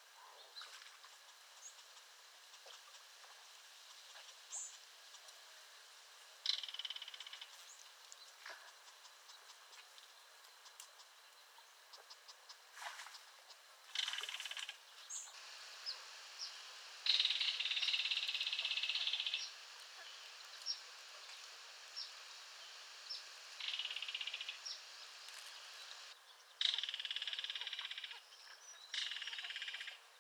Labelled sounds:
Belted Kingfisher (Megaceryle alcyon)
- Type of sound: call